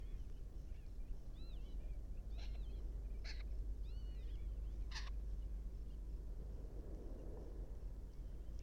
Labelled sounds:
Common Snipe (Gallinago gallinago)
- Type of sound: nocturnal flight call
- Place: Tacumshin Lake (East End), County Wexford, Ireland
- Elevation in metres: 0
- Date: 2022-07-09 02:00